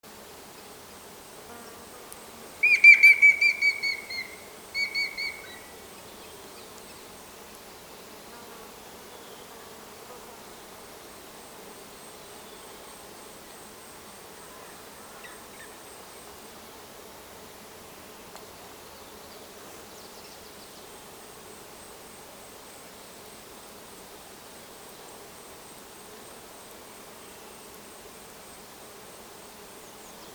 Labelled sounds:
Grey-headed Woodpecker (Picus canus)
- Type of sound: song
- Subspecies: jessoensis
- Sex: male
- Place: Mikhaylovskiy rayon, Primorskiy kray, Russian Federation
- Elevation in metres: 260
- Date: 2015-04-27 09:00